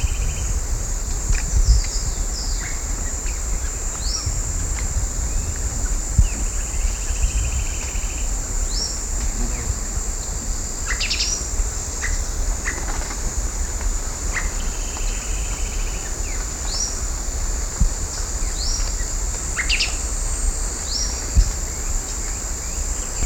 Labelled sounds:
Cinereous Antshrike (Thamnomanes caesius)
- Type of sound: call